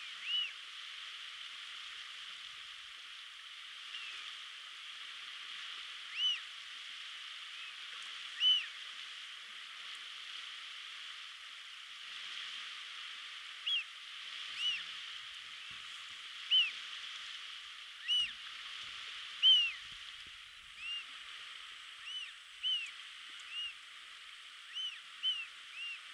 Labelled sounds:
American Oystercatcher (Haematopus palliatus)
- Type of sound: alarm call